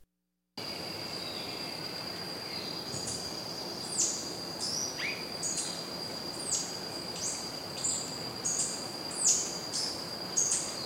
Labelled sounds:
Lazuline Sabrewing (Campylopterus falcatus)
- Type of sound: song
- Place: PNN Picachos, San vicente del Caguán, Caquetá, Colombia
- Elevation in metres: 1300
- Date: 1997-11-01